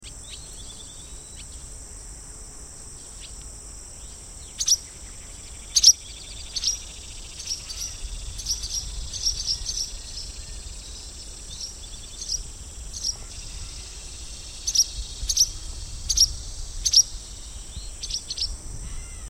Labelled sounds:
Barn Swallow (Hirundo rustica)
- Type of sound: alarm call
- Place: Wharton State Forest, NJ, United States
- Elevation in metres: 10
- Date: 2009-08-04